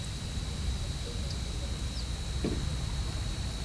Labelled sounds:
Western Yellow Wagtail (Motacilla flava)
- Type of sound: nocturnal flight call
- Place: Sare, Pyrénées-Atlantiques, Nouvelle-Aquitaine, France
- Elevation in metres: 440
- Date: 2021-08-25 05:57